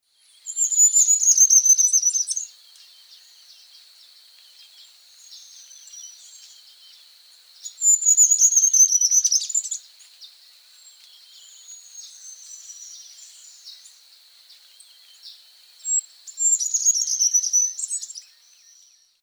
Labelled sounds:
Bluish Flowerpiercer (Diglossa caerulescens)
- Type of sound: song
- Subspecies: media
- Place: Napo: 'Cabañas San Isidro', 1-2 km SW Cosanga, Ecuador
- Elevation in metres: 2050